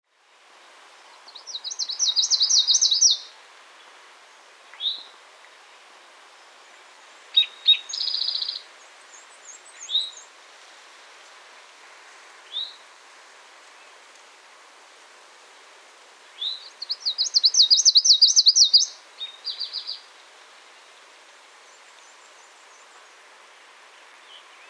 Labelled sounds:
Common Yellowthroat (Geothlypis trichas)
- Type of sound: song
- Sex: male
- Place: Godmanchester, Le Haut-Saint-Laurent, Québec, Canada
- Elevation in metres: 100
- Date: 2016-06-19 09:10
- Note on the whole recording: Habitat: young mixed forest